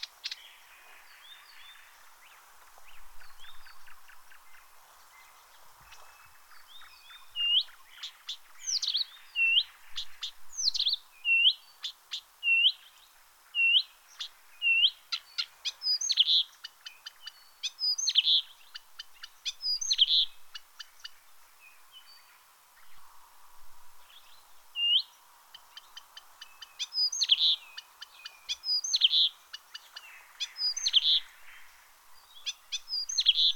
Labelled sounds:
Blyth's Reed Warbler (Acrocephalus dumetorum)